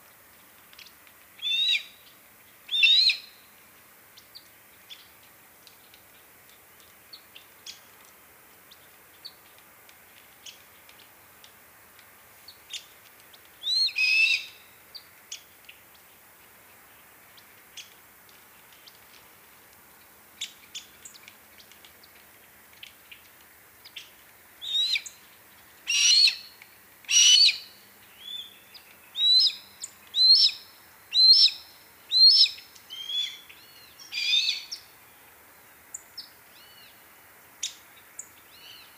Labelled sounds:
Harris's Hawk (Parabuteo unicinctus)
- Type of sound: call